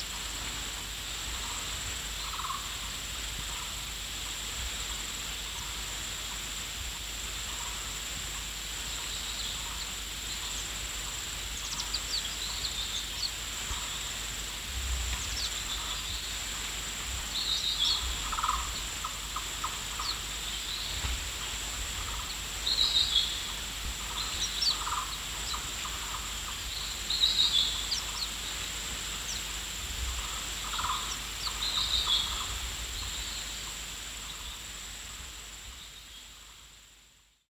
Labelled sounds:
Pygmy White-eye (Heleia squamifrons)
- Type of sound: song